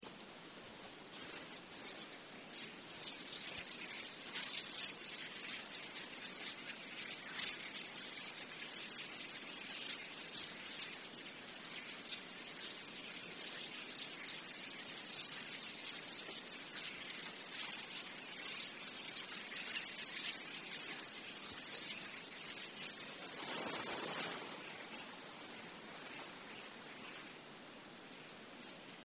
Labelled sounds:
Common Starling (Sturnus vulgaris)
- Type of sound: call
- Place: Banck's polder, Schiermonnikoog, Netherlands
- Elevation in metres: 0
- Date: 2010-09-28